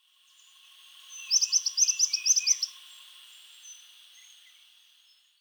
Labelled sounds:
Bar-winged Flycatcher-shrike (Hemipus picatus)
- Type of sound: call
- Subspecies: picatus
- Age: adult
- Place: Tad Fane, Paksong KM38, Champasak, Laos
- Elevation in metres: 950
- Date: 2024-03-09 07:45
- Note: First the "regular" call, then 3 softer single notes